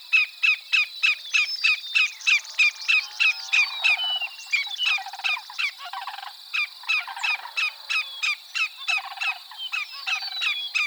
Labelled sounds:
Greater Yellowlegs (Tringa melanoleuca)